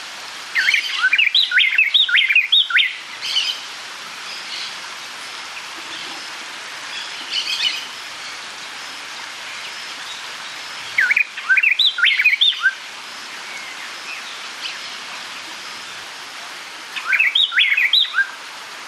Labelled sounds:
Buff-breasted Wren (Cantorchilus leucotis)
- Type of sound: song
- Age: adult
- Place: Monte Alegre, Comunidade Tinguizal Kalunga, Goiás, Brazil
- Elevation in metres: 460
- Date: 2023-03-23 9:51
- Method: in the hand